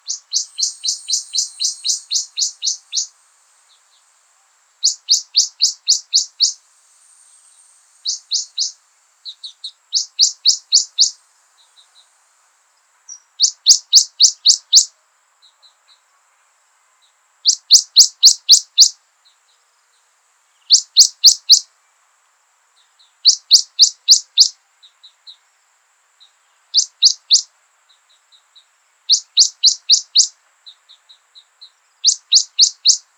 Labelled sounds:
Tawny-flanked Prinia (Prinia subflava)
- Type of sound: call, song
- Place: Research Flats on campus, University of Dar es salaam, Tanzania
- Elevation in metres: 100
- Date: 2018-10-27 15:33
- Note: Volume increase, high pass filter and noise reduction applied using Audacity